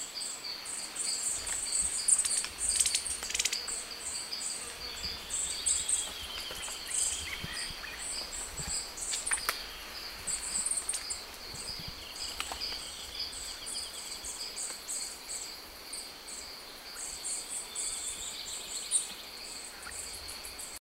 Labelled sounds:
Grey-crowned Tetraka (Xanthomixis cinereiceps)